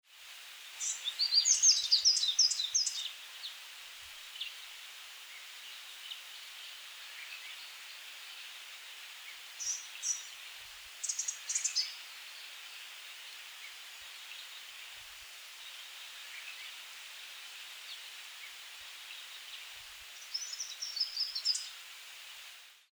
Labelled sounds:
Olive-bellied Sunbird (Cinnyris chloropygius)
- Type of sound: call, song
- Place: northern section along road, Kibale Forest, W Uganda, Uganda
- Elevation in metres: 1400
- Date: 2015-03-06 12:54
- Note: Habitat: stream, primary evergreen forest